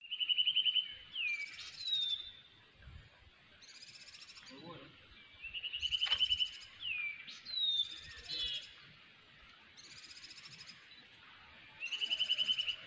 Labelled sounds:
Mountain Yellow Warbler (Iduna similis)
- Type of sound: song
- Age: adult
- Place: Machame route, mt Kilimanjaro National park, Tanzania
- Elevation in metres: 1800
- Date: 2022-10-10 11:34